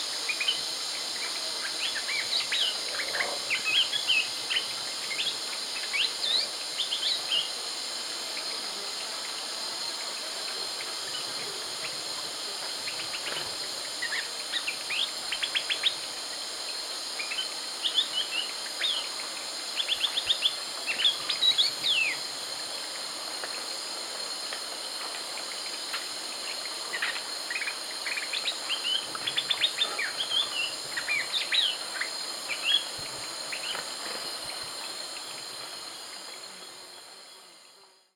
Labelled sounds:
Grey-bellied Bulbul (Ixodia cyaniventris)
- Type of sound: song